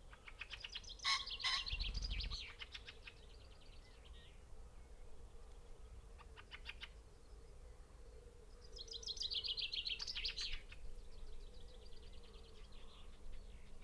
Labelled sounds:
Fieldfare (Turdus pilaris)